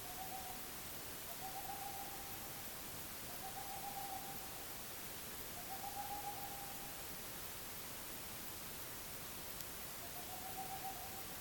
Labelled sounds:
Boreal Owl (Aegolius funereus)